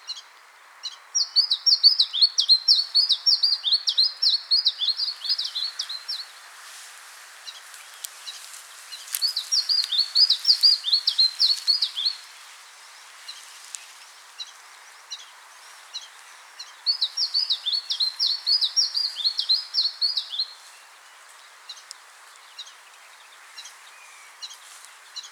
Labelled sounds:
Common Chiffchaff (Phylloscopus collybita)
- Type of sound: song